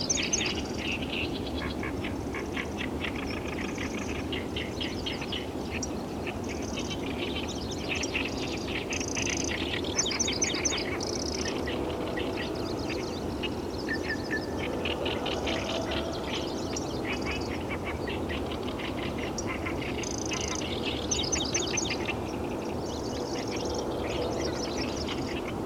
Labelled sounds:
Pallas's Grasshopper Warbler (Helopsaltes certhiola)
- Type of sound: song